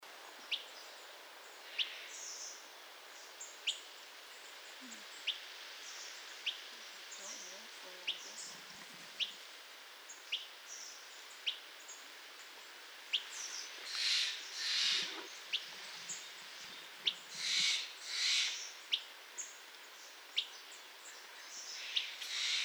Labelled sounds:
Pine Flycatcher (Empidonax affinis)
- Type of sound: call
- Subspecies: pulverius
- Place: Cerro Cinco Millas, near Madera, Chihuahua, Mexico
- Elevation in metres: 2500
- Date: 2013-08-10 15:11